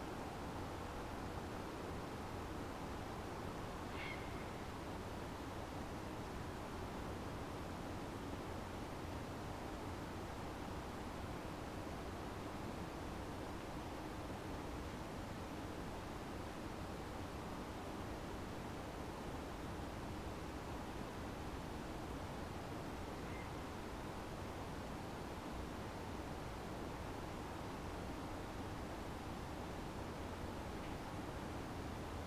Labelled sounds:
Grey Heron (Ardea cinerea)